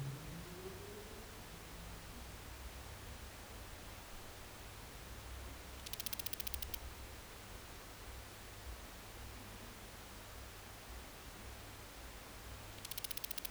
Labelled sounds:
Andros Bright Bush-cricket (Poecilimon klausgerhardi)
- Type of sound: calling song